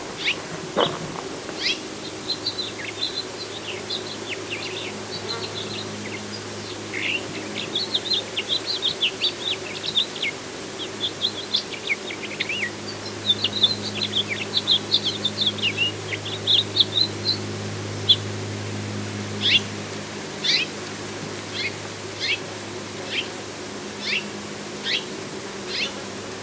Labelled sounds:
House Finch (Haemorhous mexicanus)
- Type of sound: song
- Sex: male
- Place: San Dimas Canyon, San Gabriel Mountains, Los Angeles County, California, United States
- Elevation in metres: 440
- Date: 2019-08-11 12:21
- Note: Recorded at a range of about 5 meters using an Olympus LS-10S, Sennheiser ME62, and a Telinga 22 inch parabola hand-held. Habitat: canyon with chaparral. Near a riparian corridor